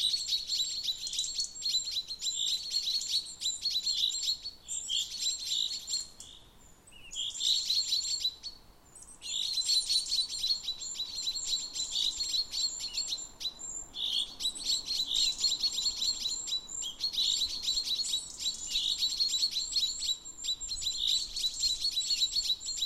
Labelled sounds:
Common Chaffinch (Fringilla coelebs)
- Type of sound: alarm call